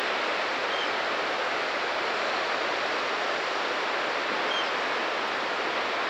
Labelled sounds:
Eurasian Oystercatcher (Haematopus ostralegus)
- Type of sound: nocturnal flight call
- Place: Île-de-Sein, Finistère, Bretagne, France
- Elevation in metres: 0
- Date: 2019-10-08 01:00